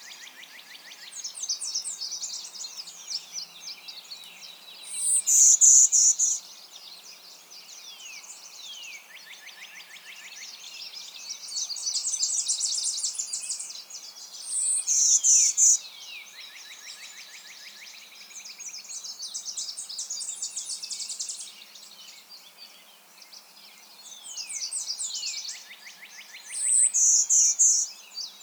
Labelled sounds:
Golden-winged Warbler (Vermivora chrysoptera)
- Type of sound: song